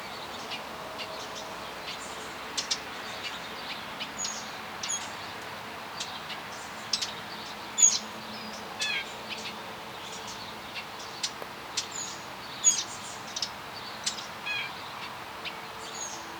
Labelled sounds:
Eurasian Blackcap (Sylvia atricapilla)
- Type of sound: begging call
- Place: Gemeinde Schlins (near Schlins), Feldkirch, Vorarlberg, Austria
- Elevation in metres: 550
- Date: 2021-06-02 07:00